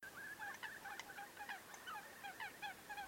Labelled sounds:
Eurasian Curlew (Numenius arquata)
- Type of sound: song
- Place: Réserve Nationale de Chasse et de Faune Sauvage du Lac du Der-Chantecoq (near Giffaumont-Champaubert), Marne, Champagne-Ardenne, France
- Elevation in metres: 130
- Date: 2020-01-26 12:30